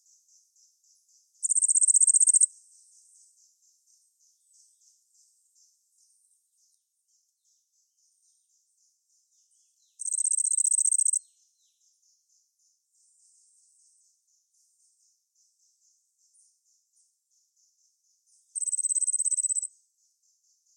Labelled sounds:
Yellow-faced Grassquit (Tiaris olivaceus)
- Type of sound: song
- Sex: male
- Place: Wiltshire, Saint James Parish, Jamaica
- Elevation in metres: 280
- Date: 2016-03-11 08:30